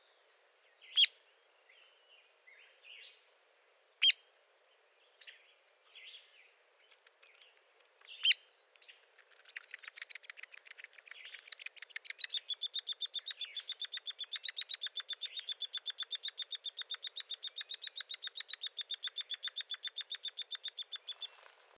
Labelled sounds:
Arizona Woodpecker (Leuconotopicus arizonae)
- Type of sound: begging call